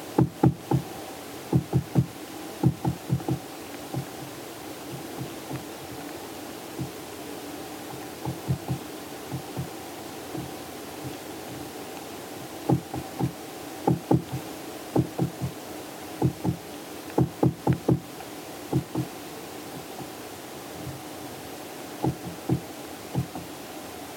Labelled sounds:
Black Woodpecker (Dryocopus martius)
- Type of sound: drumming